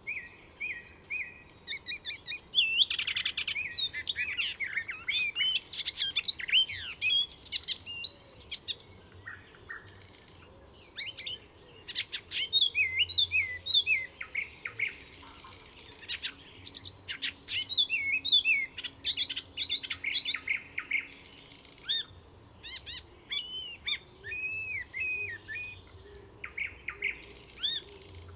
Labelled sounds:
Icterine Warbler (Hippolais icterina)
- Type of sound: song